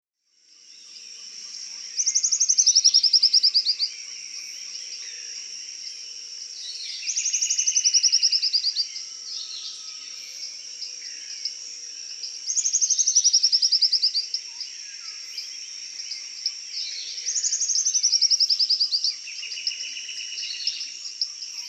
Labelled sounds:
Tropical Gnatcatcher (Polioptila plumbea)
- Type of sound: song
- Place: Esquinas lodge, Piedras Blancas NP, Puntarenas, Costa Rica
- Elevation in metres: 100
- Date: 2010-03-20 06:00